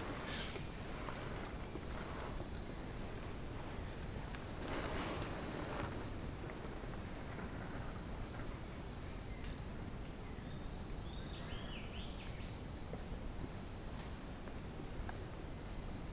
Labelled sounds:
Western Parotia (Parotia sefilata)
- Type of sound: call